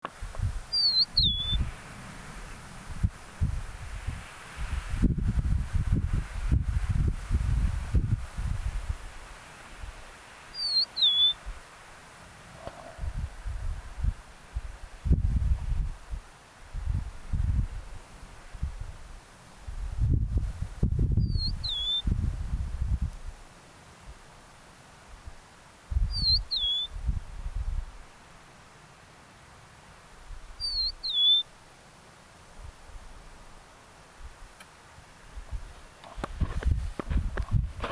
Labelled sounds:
Rufous-naped Lark (Mirafra africana)
- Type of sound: call
- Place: Gryskop, near Jagersfontein rd, Bloemfontein, Free State, South Africa
- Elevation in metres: 1400
- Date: 2018-10-20 09:00